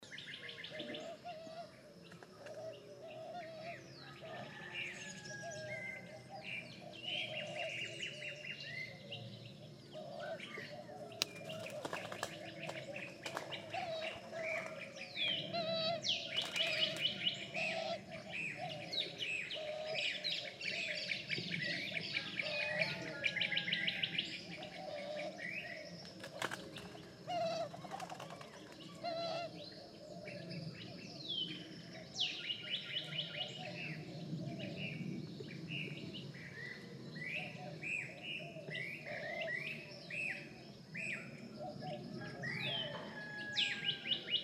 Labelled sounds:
White-winged Dove (Zenaida asiatica)
- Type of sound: interaction wheeze
- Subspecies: mearnsi
- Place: Parque La Colorada, Álamos, Sonora, Mexico
- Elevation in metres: 400
- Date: 2018-07-27 06:44
- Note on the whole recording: excited calls and strong interactions (not seen, but wingbeats heard) after 0:11 and 0:26, with song by others in background